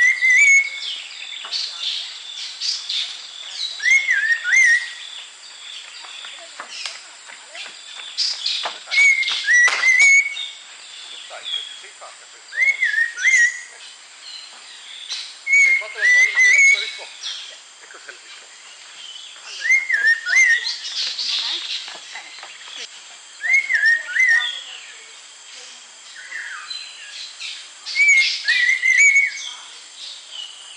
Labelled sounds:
Abbott's Babbler (Malacocincla abbotti)
- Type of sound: song